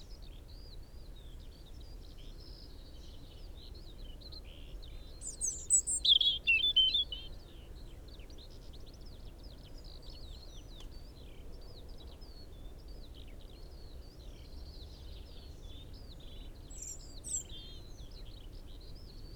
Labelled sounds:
European Robin (Erithacus rubecula)
- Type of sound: song